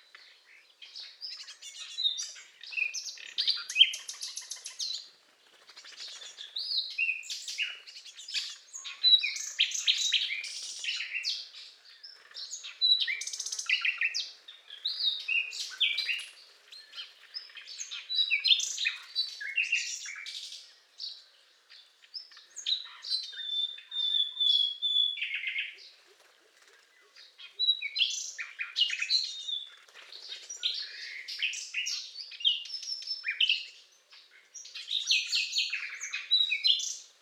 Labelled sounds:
Common Nightingale (Luscinia megarhynchos)
- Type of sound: song